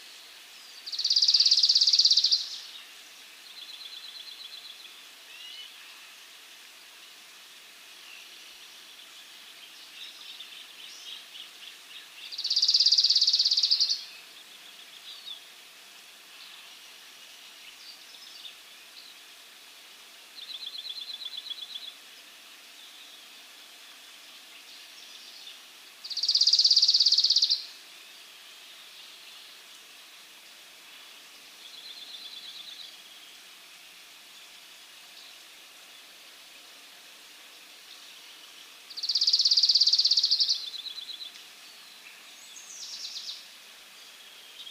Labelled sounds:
Orange-crowned Warbler (Leiothlypis celata)
- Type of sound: song